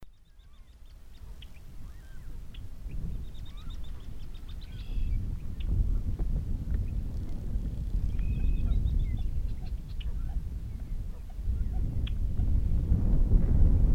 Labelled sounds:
Red-winged Blackbird (Agelaius phoeniceus)
- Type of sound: song
- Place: Bowdoin National Wildlife Refuge, Phillips Co., Montana, United States
- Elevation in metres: 700
- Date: 2016-05-07 14:45